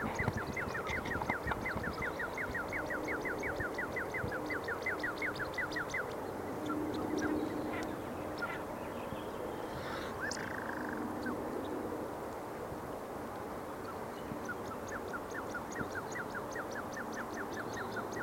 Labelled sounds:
Common Shelduck (Tadorna tadorna)
- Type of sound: Display calls, call
- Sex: male
- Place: Cork, County Cork, Ireland
- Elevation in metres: 0
- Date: 2018-02-21 15:00
- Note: Display calls given by some males